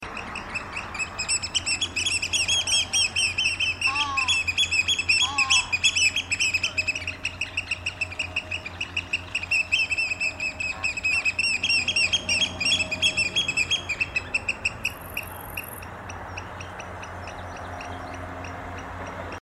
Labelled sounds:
Eurasian Oystercatcher (Haematopus ostralegus)
- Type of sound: call
- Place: Genneper Parken, Eindhoven, Noord-Brabant, Netherlands
- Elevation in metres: 20
- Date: 2020-07-13 12:50